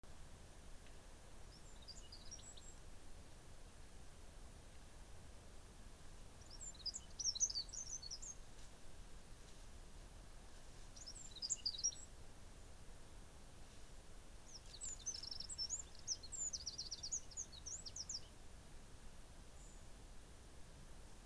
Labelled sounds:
Eurasian Wren (Troglodytes troglodytes)
- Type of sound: subsong
- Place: Greifswalder Oie, Mecklenburg-Vorpommern, Germany
- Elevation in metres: 10
- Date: 2020-11-29 11:00